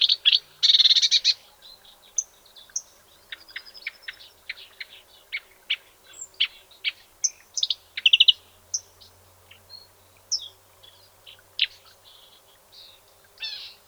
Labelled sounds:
Marsh Warbler (Acrocephalus palustris)
- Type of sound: song